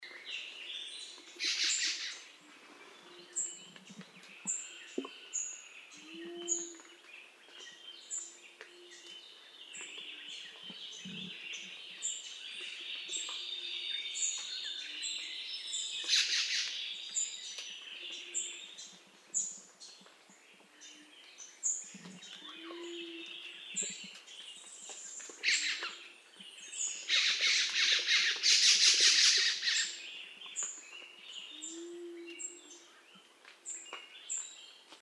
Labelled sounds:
Black-throated Jay (Cyanolyca pumilo)
- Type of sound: call
- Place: Campamento El Triunfo, Chiapas, Mexico
- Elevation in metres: 1900
- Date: 2015-03-24 07:45
- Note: ID confirmed from subsequent recording